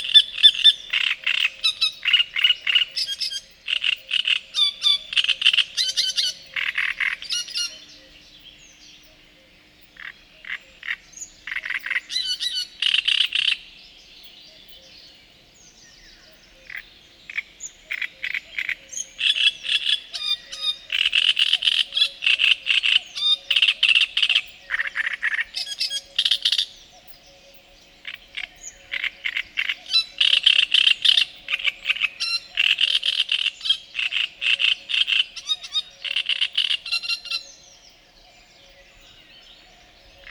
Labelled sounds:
Great Reed Warbler (Acrocephalus arundinaceus)
- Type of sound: song